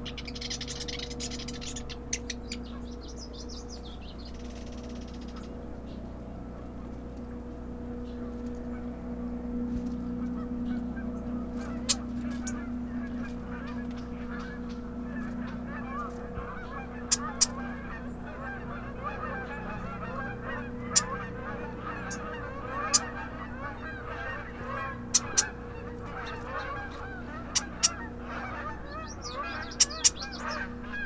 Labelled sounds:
Marsh Wren (Cistothorus palustris)
- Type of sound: juvenile male Recorded on a Marantz PMD661 recorder using a Sennheiser ME66 microphone. playback-used:no